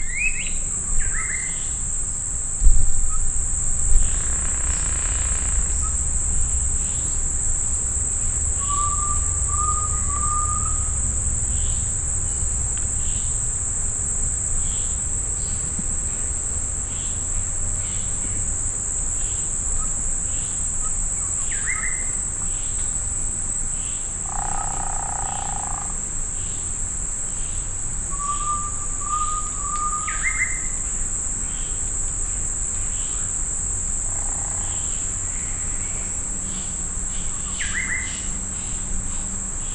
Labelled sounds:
Rufous-headed Woodpecker (Celeus spectabilis)
- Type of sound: song
- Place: Sajta, Cochabamba, Bolivia
- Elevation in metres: 250
- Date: 2006-07-28 12:30
- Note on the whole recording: Habitat: riverine Guadua bamboo. Weather: Clear, humid. Perch height: 20m. Distance to observer: 20m. Id-ed by: Voice+Sight. Sex of main vocalizer: ?